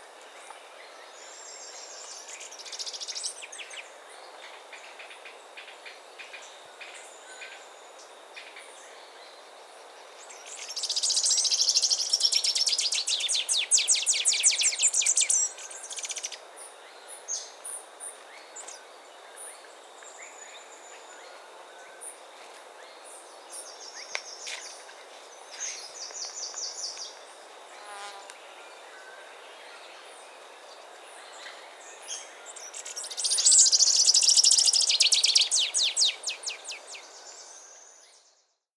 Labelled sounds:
Yellow-headed Brushfinch (Atlapetes flaviceps)
- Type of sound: song